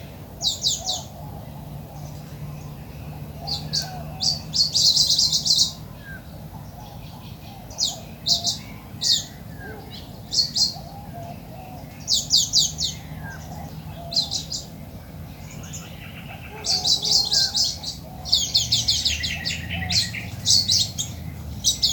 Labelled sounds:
Red-headed Myzomela (Myzomela erythrocephala)
- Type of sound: song